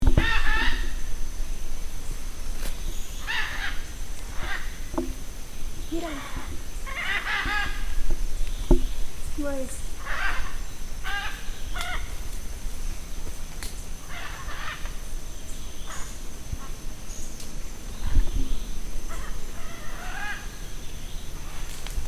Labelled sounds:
Military Macaw (Ara militaris)
- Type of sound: song
- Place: Sabanalarga, Antioquia, Colombia
- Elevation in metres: 1000
- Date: 2017-06-14 16:00
- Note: A flock about 9 individuals flying over canopy of premontane forest. They were very active especially in the morning feeding on some fruiting trees for a period of one hour or two and then flying to other local patch of fruiting trees, in fact crossing valleys and resting, based in the information provided by local people, in the cliffs adyacent to the Cauca river (between Peque, Ituango and Sabanalarga). Where they told me , they also nest mainly in the period between April and June. Recording distance was 15 meters